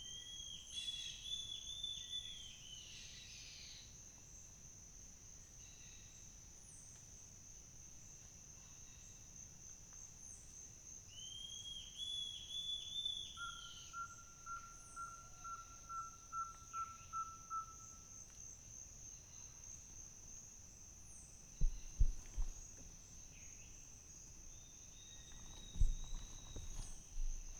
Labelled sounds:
Hairy-crested Antbird (Rhegmatorhina melanosticta)
- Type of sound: song